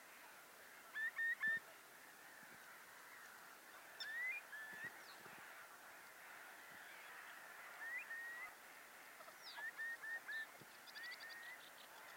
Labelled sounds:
Eurasian Curlew (Numenius arquata)
- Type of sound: flight call
- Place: Haastrecht, Vlist, Zuid-Holland, Netherlands
- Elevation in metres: 0
- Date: 2020-04-11 16:30